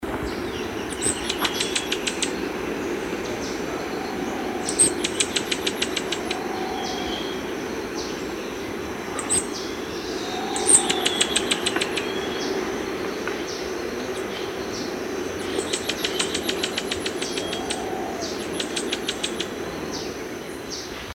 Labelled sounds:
Scarlet-breasted Dacnis (Dacnis berlepschi)
- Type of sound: call
- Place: Esmeraldas: Canandé, Ecuador
- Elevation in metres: 350
- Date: 2005-10-19 07:00